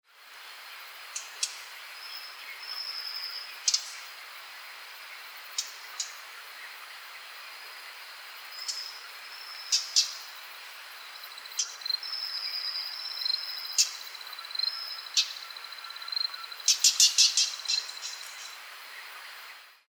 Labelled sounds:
Olive Sunbird (Cyanomitra olivacea)
- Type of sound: call
- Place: Buhoma, Bwindi Impenetrable Forest, Uganda
- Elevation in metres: 1500
- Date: 2015-03-01 08:05
- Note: Habitat: garden, secondary evergreen forest